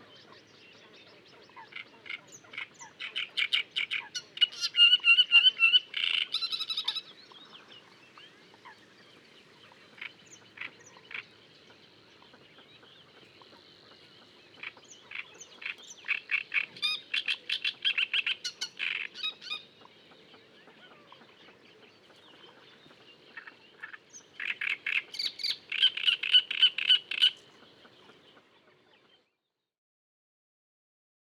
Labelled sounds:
Great Reed Warbler (Acrocephalus arundinaceus)
- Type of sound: song